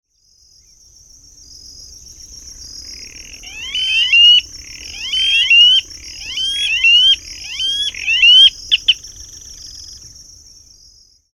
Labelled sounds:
Blackish Rail (Pardirallus nigricans)
- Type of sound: duet, song
- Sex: female, male
- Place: Queimados, Rio de Janeiro, Brazil
- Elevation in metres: 60
- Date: 2020-08-27 09:16